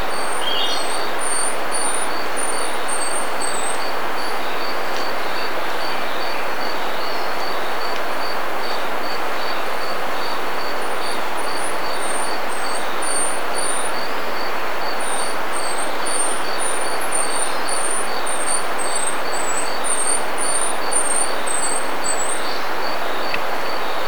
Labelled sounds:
Olive-striped Flycatcher (Mionectes olivaceus)
- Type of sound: song